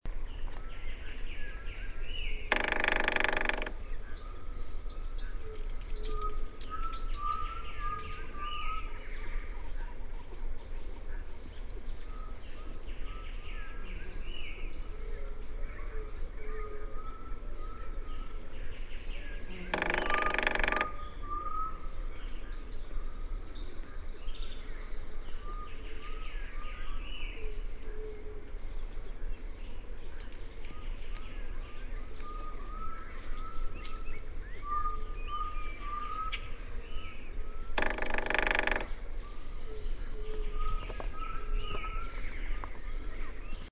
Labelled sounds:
Pale-crested Woodpecker (Celeus lugubris)
- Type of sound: drumming
- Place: Miranda, MS. Refúgio da Ilha, Brazil
- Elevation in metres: 110
- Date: 2013-10-10 17:40
- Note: approach road to hotel - seen in poor light on dead tree at 200 m distance- either C. flavescens or C. lugubris - looked more like former but by range should be latter